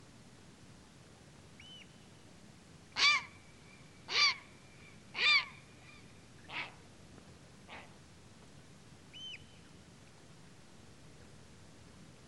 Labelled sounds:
Grey Heron (Ardea cinerea)
- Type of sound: nocturnal flight call
- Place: Barleycove, County Cork, Ireland
- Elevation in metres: 0
- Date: 2022-08-03 02:00